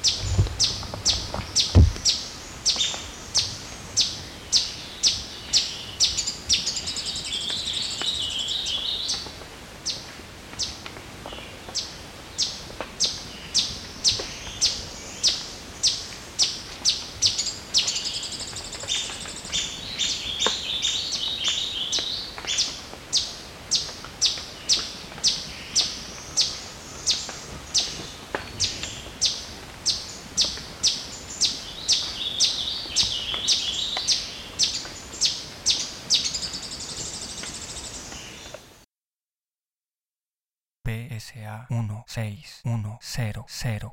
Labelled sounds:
Sparkling Violetear (Colibri coruscans)